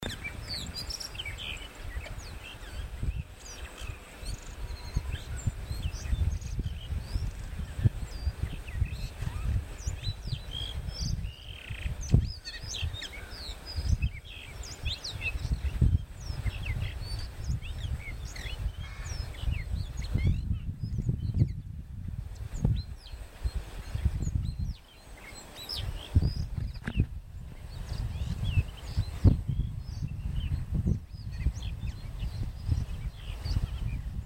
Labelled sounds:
Blue Rock Thrush (Monticola solitarius)
- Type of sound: song
- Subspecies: philippensis
- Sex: male
- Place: Kin, Okinawa Prefecture, Japan
- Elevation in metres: 10
- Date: 2014-08-24 09:00